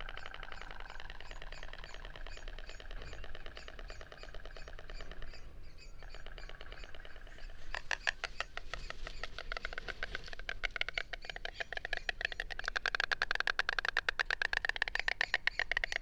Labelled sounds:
White Stork (Ciconia ciconia)
- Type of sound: bill clapping